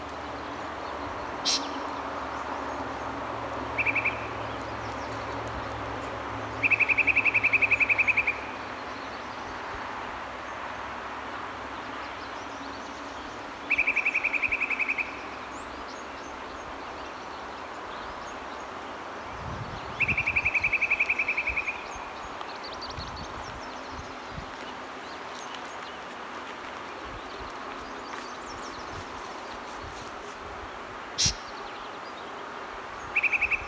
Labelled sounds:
Yellow-breasted Chat (Icteria virens)
- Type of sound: song